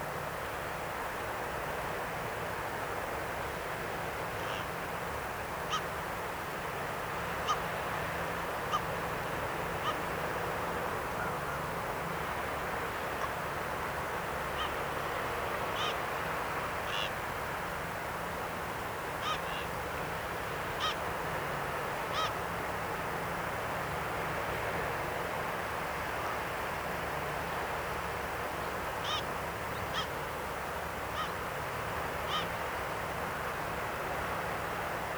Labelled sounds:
Slender-billed Gull (Chroicocephalus genei)